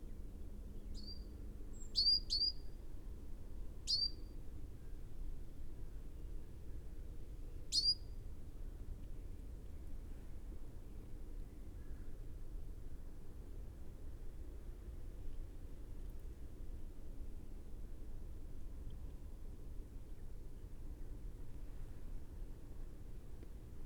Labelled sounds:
Great Tit (Parus major)
- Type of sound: call